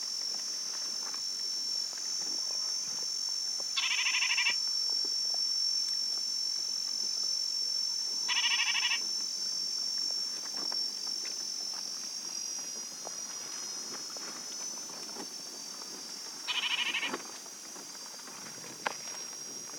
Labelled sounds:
Ashy Tit (Melaniparus cinerascens)
- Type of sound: call